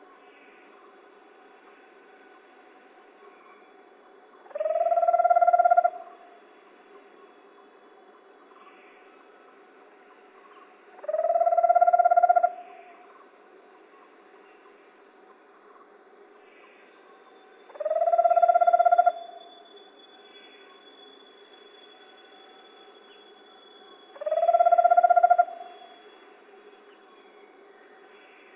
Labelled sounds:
Golden-whiskered Barbet (Psilopogon chrysopogon)
- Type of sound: song